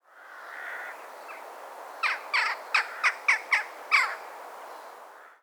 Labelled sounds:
Western Jackdaw (Coloeus monedula)
- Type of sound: call, flight call
- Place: Tartu, Tartu City, Tartu maakond, Estonia
- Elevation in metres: 70
- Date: 2023-08-10 05:00